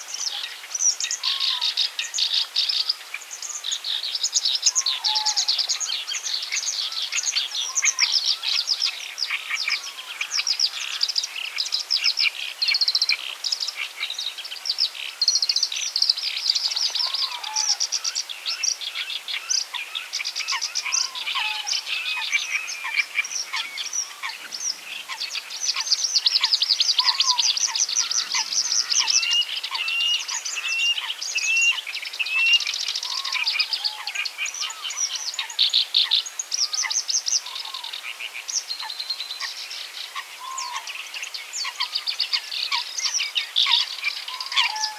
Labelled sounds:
Black-browed Reed Warbler (Acrocephalus bistrigiceps)
- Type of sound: song